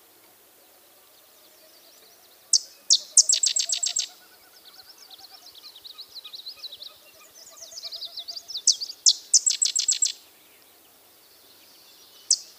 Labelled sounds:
Sedge Wren (Cistothorus stellaris)